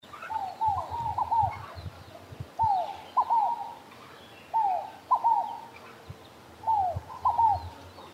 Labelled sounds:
Scaled Dove (Columbina squammata)
- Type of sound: song
- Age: adult
- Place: Patrocínio, Minas Gerais State, Brazil
- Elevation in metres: 950
- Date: 2021-05-27 13:00